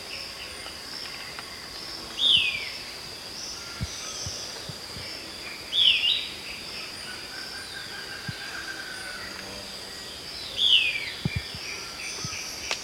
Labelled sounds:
Euler's Flycatcher (Lathrotriccus euleri)
- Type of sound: dawn song